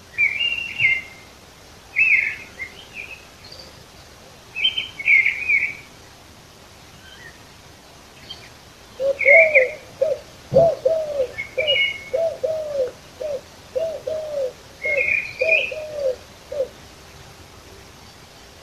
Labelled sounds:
Eurasian Collared Dove (Streptopelia decaocto)